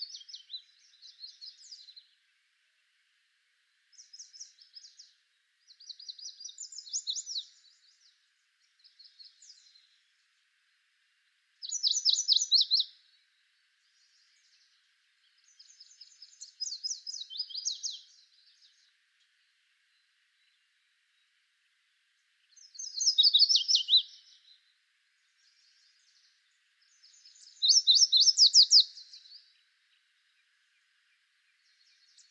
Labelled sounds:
American Yellow Warbler (Setophaga aestiva)